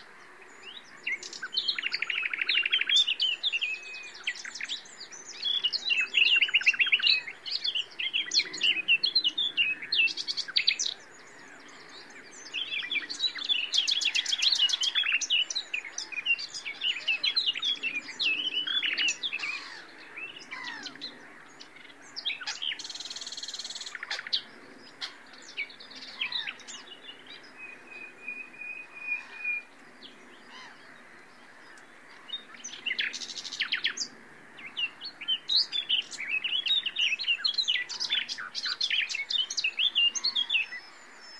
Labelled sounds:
Common Nightingale (Luscinia megarhynchos)
- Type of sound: song